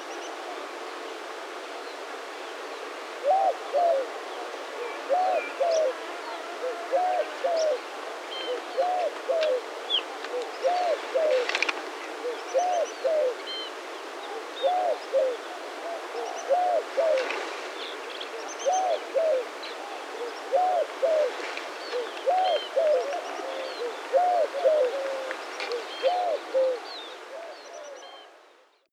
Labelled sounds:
Burmese Collared Dove (Streptopelia xanthocycla)